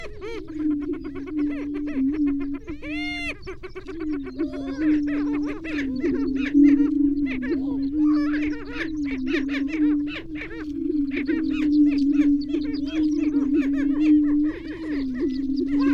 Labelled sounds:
Greater Prairie Chicken (Tympanuchus cupido)
- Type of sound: display
- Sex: male
- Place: Bledsoe Ranch (PRIVATE), Wray, Yuma County, Colorado, United States
- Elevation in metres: 1100
- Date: 2019-04-13 06:30